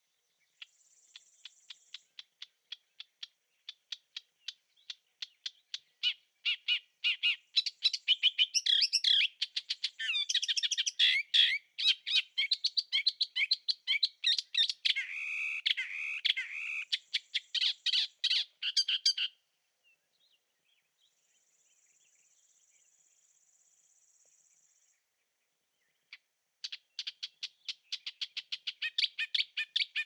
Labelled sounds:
Thick-billed Warbler (Arundinax aedon)
- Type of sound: song